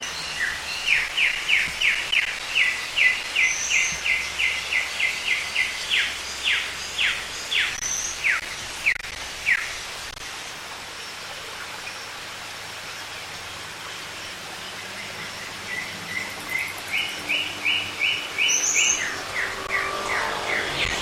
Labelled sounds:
Olive Tanager (Chlorothraupis frenata)
- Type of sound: song
- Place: Cordillera Escalera, San Martin, Peru
- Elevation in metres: 1100
- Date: 2014-05-19 08:30
- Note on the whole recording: Near a creek